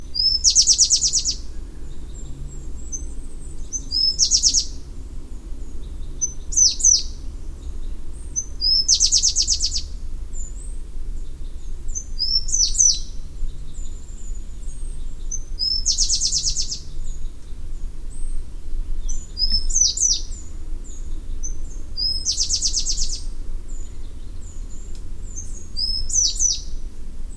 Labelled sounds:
Rufous-capped Brushfinch (Atlapetes pileatus)
- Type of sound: song
- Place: Mex DF entrance Desierto de los Leones, Mexico
- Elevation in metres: 2900
- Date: 2014-02-26 08:30